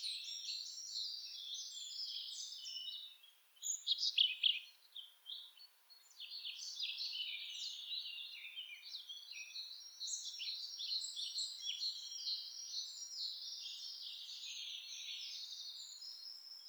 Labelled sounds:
European Pied Flycatcher (Ficedula hypoleuca)
- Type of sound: song